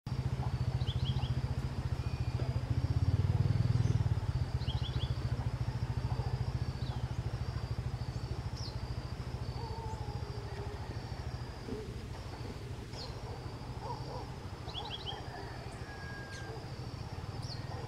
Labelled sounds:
Orange-crowned Euphonia (Euphonia saturata)
- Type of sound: song
- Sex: male
- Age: adult
- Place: Dagua, Valle del Cauca, Colombia
- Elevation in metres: 1500
- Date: 2021-04-02 17:41
- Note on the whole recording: The audio was extracted from a video